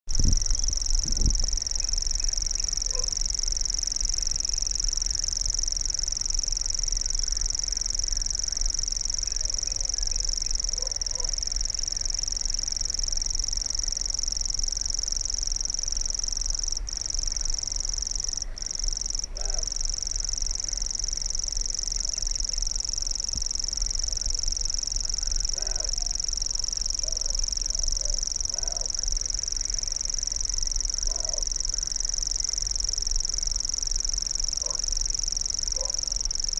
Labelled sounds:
Common Grasshopper Warbler (Locustella naevia)
- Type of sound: song
- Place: Gmina Dzierzgowo (near Brzozowo-Czary), mławski, mazowieckie, Poland
- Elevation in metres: 130
- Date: 2018-05-30 00:00